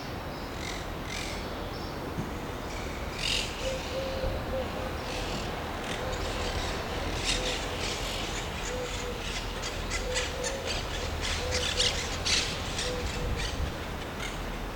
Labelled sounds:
Monk Parakeet (Myiopsitta monachus)